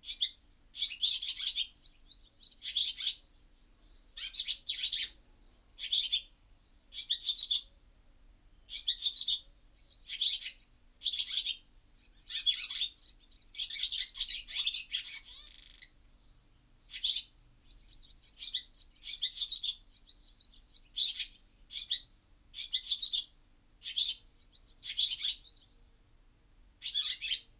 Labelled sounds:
Barn Swallow (Hirundo rustica)
- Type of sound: song